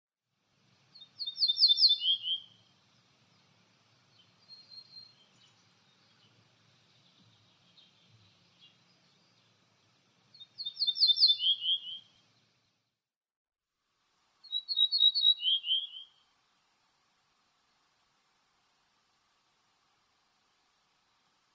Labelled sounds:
Ortolan Bunting (Emberiza hortulana)
- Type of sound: song
- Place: Sweden Faxan, Uppsala, Sweden
- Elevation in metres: 50
- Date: 2011-04-25 10:15